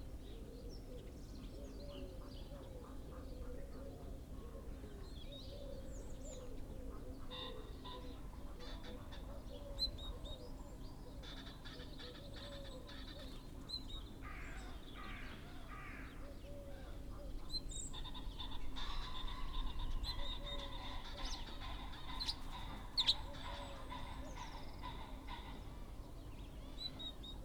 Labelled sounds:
Great Tit (Parus major)
- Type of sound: call